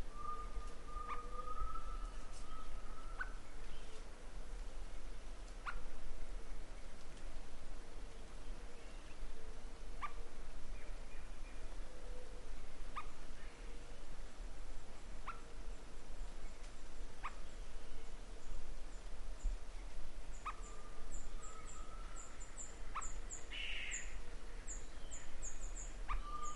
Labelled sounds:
Creamy-bellied Thrush (Turdus amaurochalinus)
- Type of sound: call